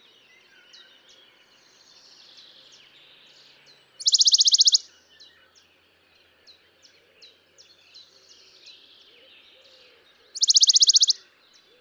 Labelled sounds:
Western Bonelli's Warbler (Phylloscopus bonelli)
- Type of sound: song